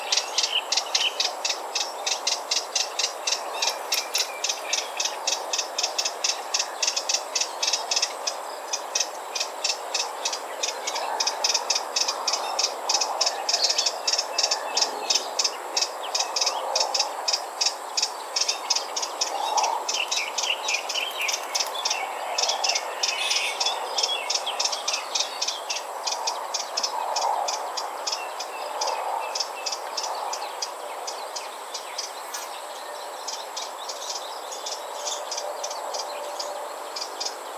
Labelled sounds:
Baikal Bush Warbler (Locustella davidi)
- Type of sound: call
- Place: Krathum Rai (near Bangkok), Nong Chok, Krung Thep Maha Nakhon, Thailand
- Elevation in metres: 0
- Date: 2024-04-09 07:14